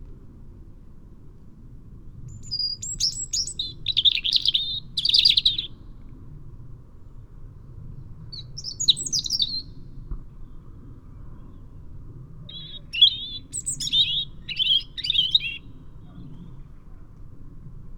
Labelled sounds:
European Robin (Erithacus rubecula)
- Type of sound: song